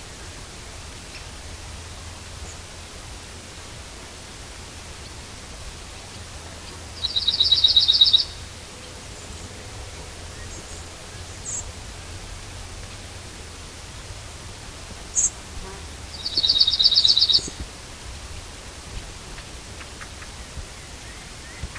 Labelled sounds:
Cirl Bunting (Emberiza cirlus)
- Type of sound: song